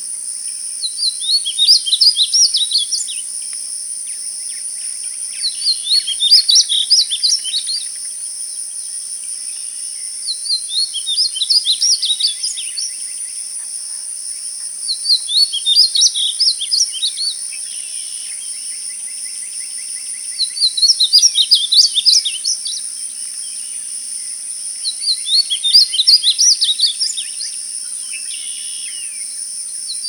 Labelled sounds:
Painted Bunting (Passerina ciris)
- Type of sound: song